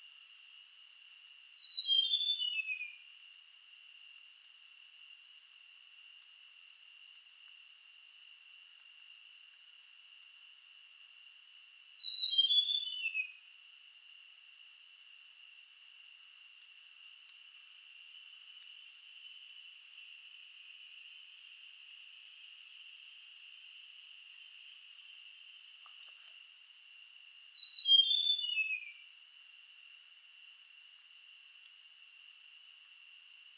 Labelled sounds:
Indochinese Blue Flycatcher (Cyornis sumatrensis)
- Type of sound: song